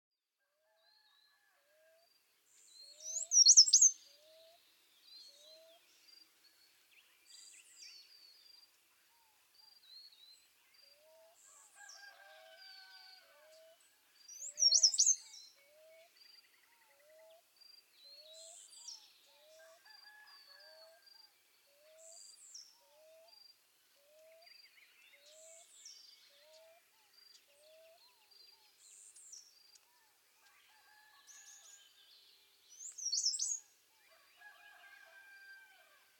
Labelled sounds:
Cabanis's Wren (Cantorchilus modestus)
- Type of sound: song
- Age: adult
- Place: La Rinconada, Ocozocoautla de Espinosa, Chiapas, Mexico
- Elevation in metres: 900
- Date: 2013-08-08 13:00